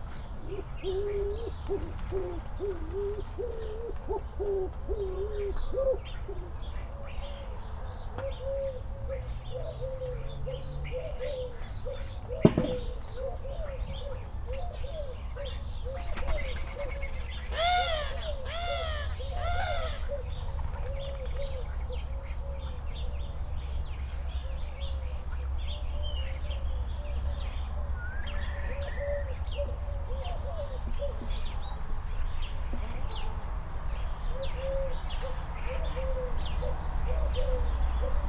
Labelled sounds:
Eurasian Collared Dove (Streptopelia decaocto)